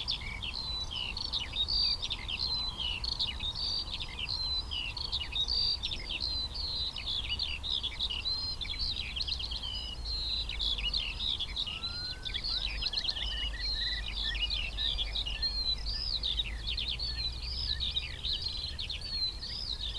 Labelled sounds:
Eurasian Skylark (Alauda arvensis)
- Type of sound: song